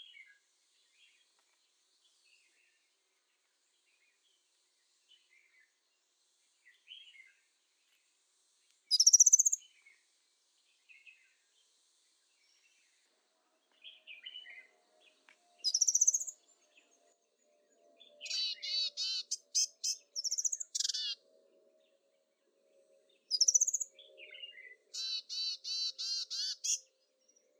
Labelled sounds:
White-bellied Erpornis (Erpornis zantholeuca)
- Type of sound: call